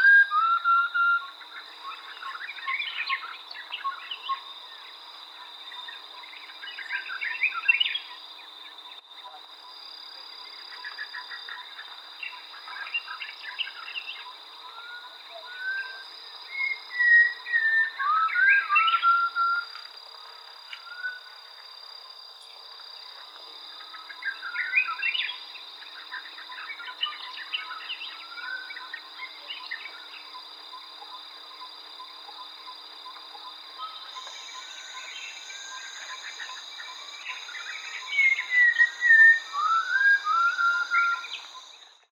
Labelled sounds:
Blue-shouldered Robin-Chat (Cossypha cyanocampter)
- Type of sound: song